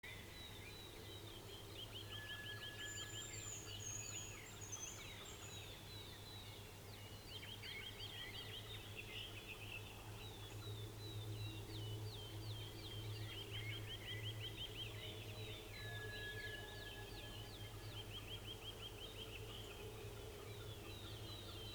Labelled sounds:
Hazel Grouse (Tetrastes bonasia)
- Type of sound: song
- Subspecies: sibiricus
- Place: Surgutsky District, Khanty-Mansiyskiy avtonomnyy okrug, Russian Federation
- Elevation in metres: 70
- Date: 2018-05-29 02:00